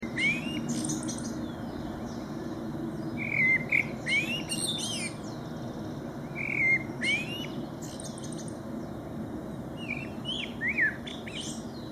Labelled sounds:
Great Thrush (Turdus fuscater)
- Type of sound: song
- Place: Humedal Santa María del Lago, Bogota, Cundinamarca, Colombia
- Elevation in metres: 2560
- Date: 2011-06-21 05:30